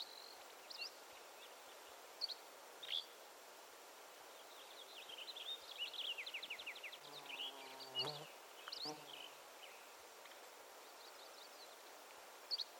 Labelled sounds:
American Dusky Flycatcher (Empidonax oberholseri)
- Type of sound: song